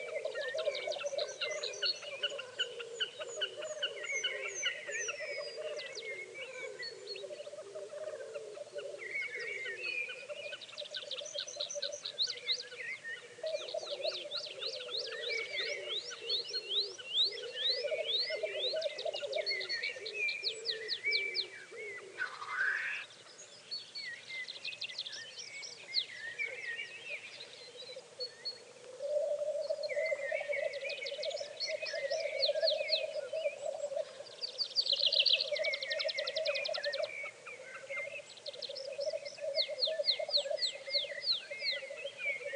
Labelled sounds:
Black Grouse (Lyrurus tetrix)
- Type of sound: song